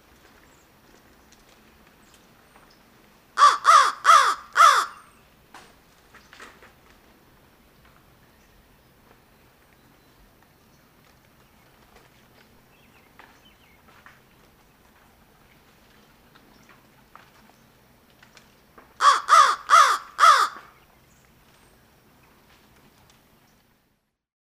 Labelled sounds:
American Crow (Corvus brachyrhynchos)
- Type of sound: call